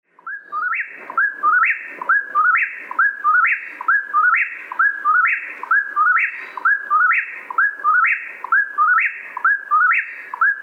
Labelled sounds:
Eastern Whip-poor-will (Antrostomus vociferus)
- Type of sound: song
- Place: Chemin de la Savane, Lévis, Québec, Canada
- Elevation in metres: 110
- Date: 2016-05-31 21:03
- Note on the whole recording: Singing from a branch one meter from the ground. Part of a long song sequence. Habitat: open deciduous forest